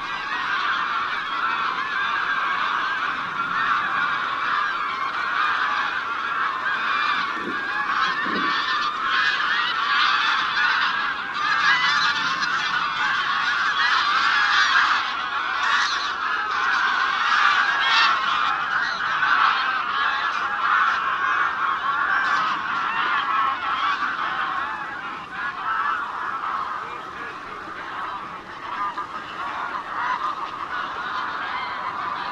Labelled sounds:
Greylag Goose (Anser anser)
- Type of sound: call